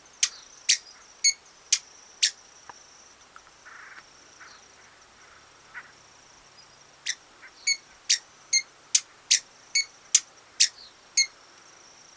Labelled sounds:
Hooded Visorbearer (Augastes lumachella)
- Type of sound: song